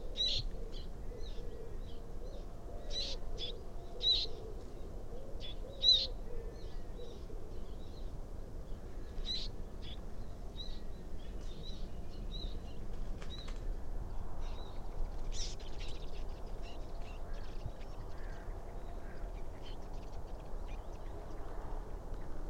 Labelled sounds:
Willow Warbler (Phylloscopus trochilus)
- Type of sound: call